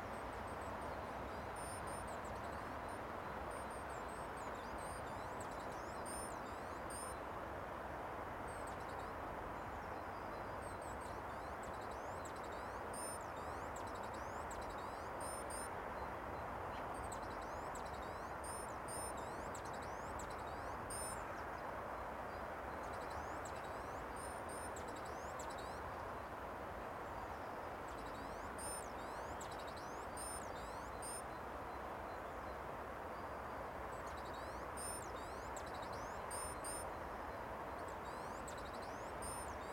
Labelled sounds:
Great Tit (Parus major)